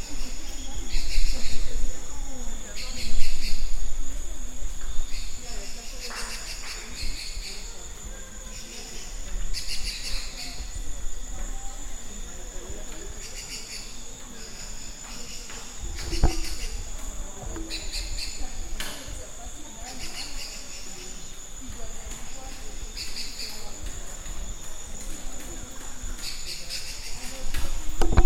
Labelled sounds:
Pale-breasted Thrush (Turdus leucomelas)
- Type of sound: call